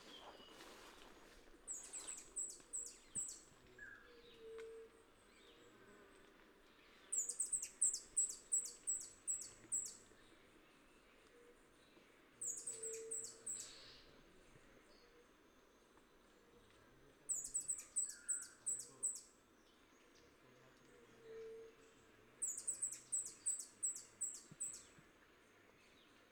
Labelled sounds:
White-chinned Sapphire (Chlorestes cyanus)
- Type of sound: song